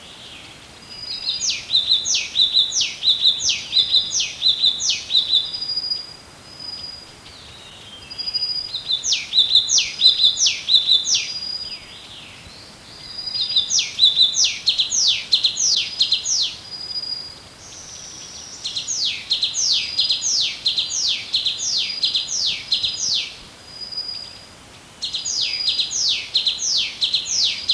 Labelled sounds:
Yellow Tit (Machlolophus holsti)
- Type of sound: song
- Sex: male
- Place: Xitou Education Area, Lugu Township, Nantou County, Taiwan Province, Taiwan
- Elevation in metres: 1250
- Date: 1983-03-31 11:30
- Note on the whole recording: One male in treetops and middle storey, old broadleaf forest on steep slope above the village at ca 1250m